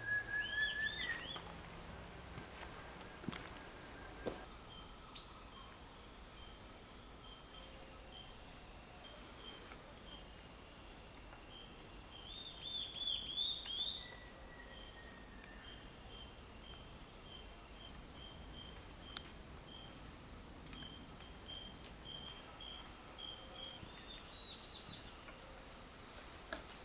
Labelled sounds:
Glossy-backed Becard (Pachyramphus surinamus)